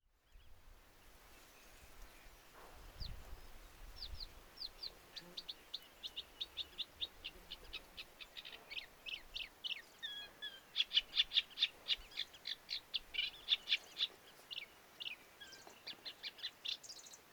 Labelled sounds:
Eurasian Reed Warbler (Acrocephalus scirpaceus)
- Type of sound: song
- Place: Marjal dels Moros (Sagunt), Valencia, Comunidad Valenciana, Spain
- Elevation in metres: 0
- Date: 2020-06-05 11:51